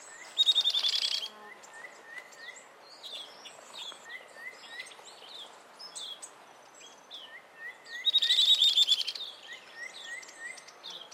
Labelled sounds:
Spectacled Weaver (Ploceus ocularis)
- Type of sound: call
- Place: Port Alfred, Western District, Eastern Cape, South Africa
- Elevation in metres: 90
- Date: 2019-04-13 08:30
- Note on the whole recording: One bird heard calling in the beginning of the clip and then a second bird joins it and they make the strange calls during interaction. Recorded in bush near a stream in autumn